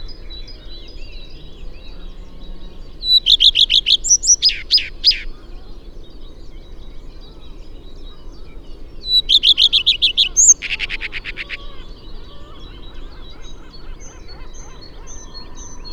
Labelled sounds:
Common Redstart (Phoenicurus phoenicurus)
- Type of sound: song